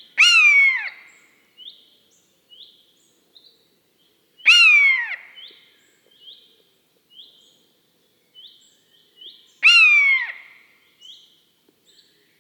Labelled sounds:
Common Buzzard (Buteo buteo)
- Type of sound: alarm call